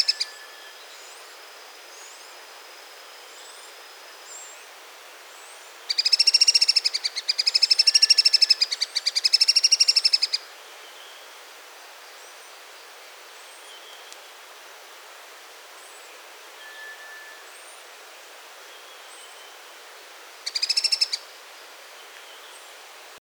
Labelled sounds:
Gold-ringed Tanager (Bangsia aureocincta)
- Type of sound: song